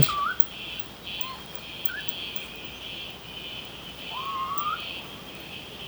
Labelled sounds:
Short-tailed Nighthawk (Lurocalis semitorquatus)
- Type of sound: flight call
- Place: Rio Bonito de Baixo - Nova Friburgo - RJ, Brazil
- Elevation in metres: 800
- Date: 2023-01-02 18:55